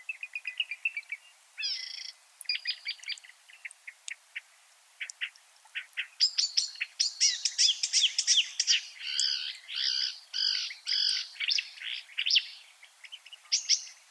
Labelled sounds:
Marsh Warbler (Acrocephalus palustris)
- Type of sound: song